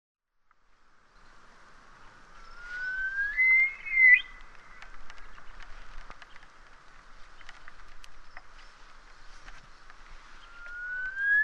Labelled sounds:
Himalayan Snowcock (Tetraogallus himalayensis)
- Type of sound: song
- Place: Issyk Kul, Kyrgyzstan
- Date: 2023-05-22 12:00
- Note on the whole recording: In the rain